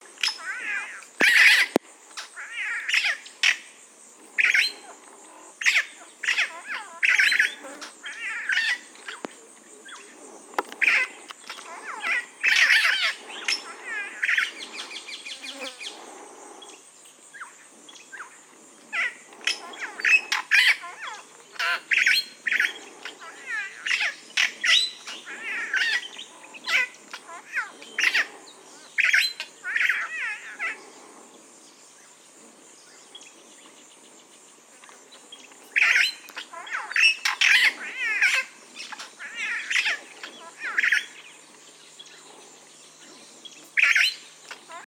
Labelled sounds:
Splendid Starling (Lamprotornis splendidus)
- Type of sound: duet, song
- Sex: female, male
- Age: adult
- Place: Coagri, Quinhámel, Biombo, Guinea-Bissau
- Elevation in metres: 10
- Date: 2023-06-20 07:30
- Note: A pair duetting, from the top of a tree, as seen in a video published in eBird, here Editing: High-pass filter. Captured from the video